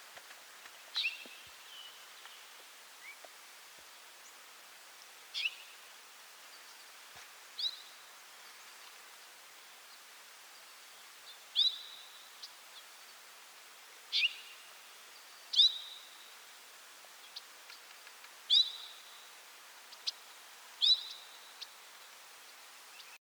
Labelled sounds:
Hooded Oriole (Icterus cucullatus)
- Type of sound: call